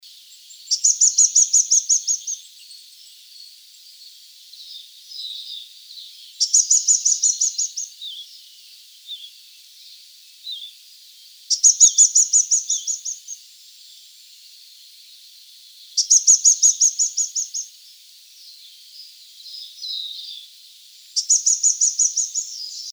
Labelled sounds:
Cryptic Warbler (Cryptosylvicola randrianasoloi)
- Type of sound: song
- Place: Ranomafana National Park, Vohiparara, Madagascar
- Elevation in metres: 950
- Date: 2012-11-13